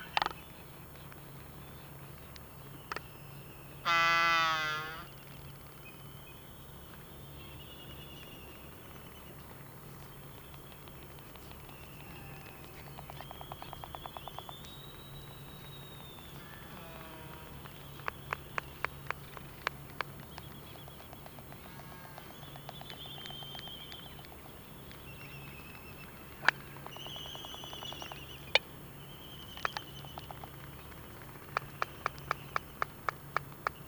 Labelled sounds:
Laysan Albatross (Phoebastria immutabilis)